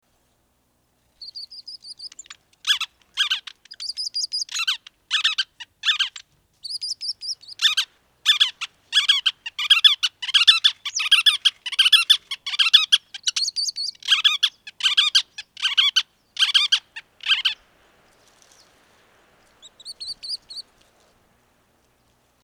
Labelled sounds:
Pygmy Falcon (Polihierax semitorquatus)
- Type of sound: call
- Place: Awash National Park, Ethiopia
- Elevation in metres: 1000
- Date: 2015-11-07 08:30
- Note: calls from a male bird perched on top of a large bush in fairly dense savannah